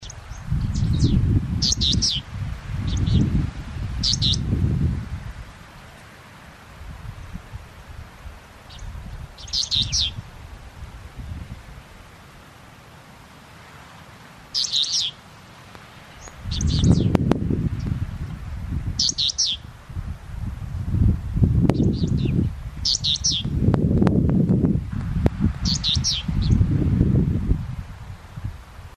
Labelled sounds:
Parrot-billed Seedeater (Sporophila peruviana)
- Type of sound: song
- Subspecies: devronis
- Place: Isla Costa Rica, Archipiélago de Jambelí, El Oro, Ecuador
- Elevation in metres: 2
- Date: 2012-07-27 07:30